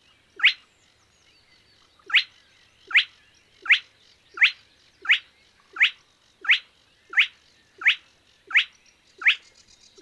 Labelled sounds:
Spotted Crake (Porzana porzana)
- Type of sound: song